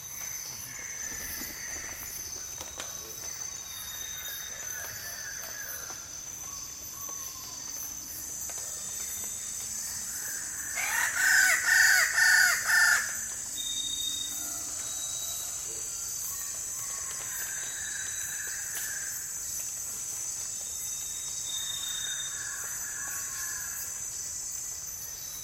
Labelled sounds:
Standardwing (Semioptera wallacii)
- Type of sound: song